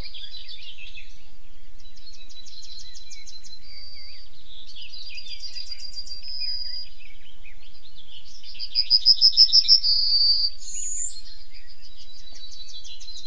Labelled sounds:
Yellowhammer (Emberiza citrinella)
- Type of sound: song